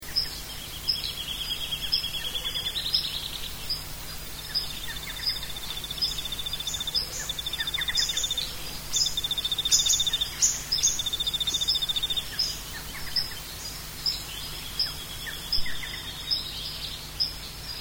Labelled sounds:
Rufous Gnateater (Conopophaga lineata)
- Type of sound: song
- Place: Parque do Zizo, Sao Paulo State, Brazil
- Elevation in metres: 630
- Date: 2005-11-24 5:50
- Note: calling from undergrowth with lots of bamboo